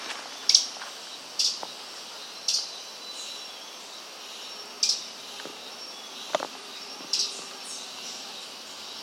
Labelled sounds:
Buff-rumped Warbler (Myiothlypis fulvicauda)
- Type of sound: call
- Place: Kakintú, Chiriqui, Panama
- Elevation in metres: 950
- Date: 2012-08-25 08:00